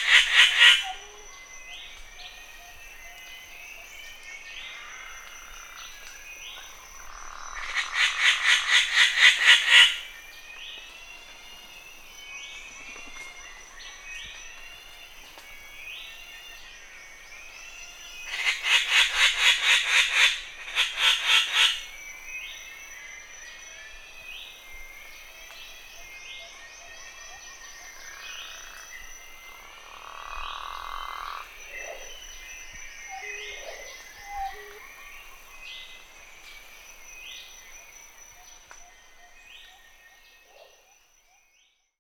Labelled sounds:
Bornean Black Magpie (Platysmurus aterrimus)